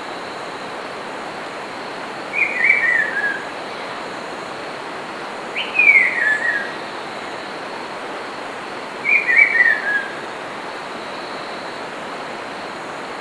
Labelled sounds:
Slate-colored Grosbeak (Saltator grossus)
- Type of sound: song